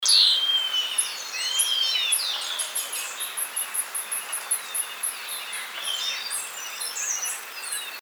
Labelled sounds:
Spectacled Tyrannulet (Zimmerius improbus)
- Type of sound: song
- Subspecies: improbus
- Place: Pico Humboldt Trail, Parque Nacional Sierra Nevada, Mérida, Venezuela
- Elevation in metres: 2500
- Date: 2006-08-01 10:00
- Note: Pulled out of the background of XC8251